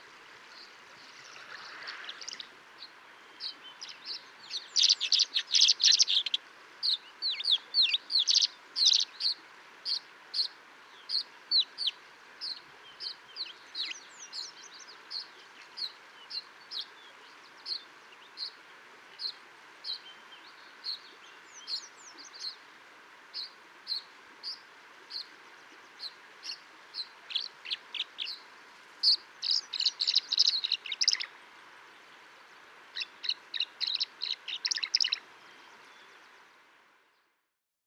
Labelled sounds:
Tree Swallow (Tachycineta bicolor)